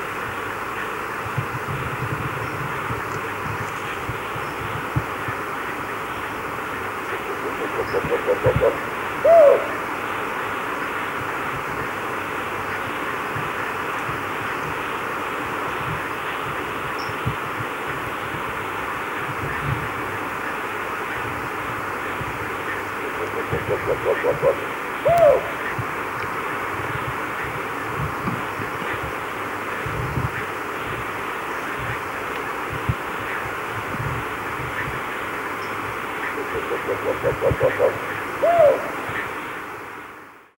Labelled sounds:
Rufous-banded Owl (Strix albitarsis)
- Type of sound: song